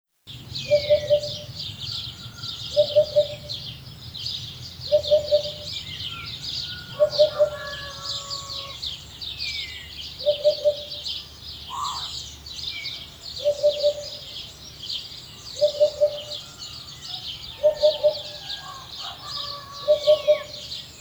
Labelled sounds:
Eurasian Hoopoe (Upupa epops)
- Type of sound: alarm call, song
- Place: Mesão Frio (São Nicolau) (near Mesão Frio), Ribeira de Pena, Vila Real, Portugal
- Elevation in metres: 460
- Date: 2018-05-19 06:00